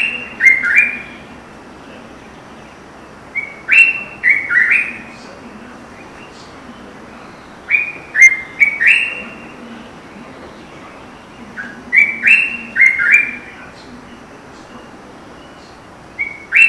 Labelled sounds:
Dark-capped Bulbul (Pycnonotus tricolor)
- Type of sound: song